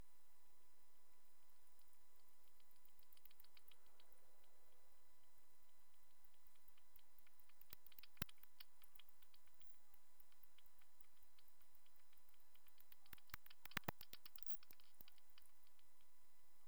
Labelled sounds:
Northern Serotine (Eptesicus nilssonii)
- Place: Bölesholmarna, Umeå, Umeå Municipality, Västerbottens län, Sweden
- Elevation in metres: 0
- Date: 2023-08-18 21:00
- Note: Flög runt ibland träden mycket hastigt